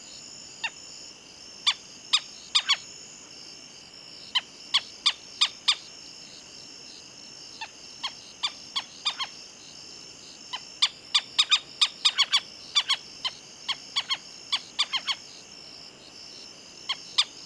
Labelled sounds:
Little Owl (Athene noctua)
- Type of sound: call